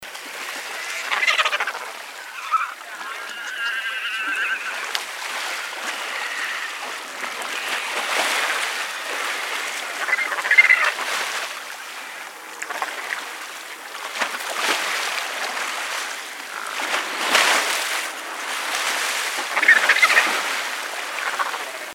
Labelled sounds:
Antipodean Albatross (Diomedea antipodensis)
- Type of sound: call
- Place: South Bay, approx 7 km S, near Kaikoura, South Island, New Zealand
- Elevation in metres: -30
- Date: 2015-11-20 10:00
- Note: Aggressive vocalizations from an adult-plumaged (gibsoni-type? Same as in XC293085) bird as it squabbled with Macronectes over chum bait dragging behind boat. Wave noise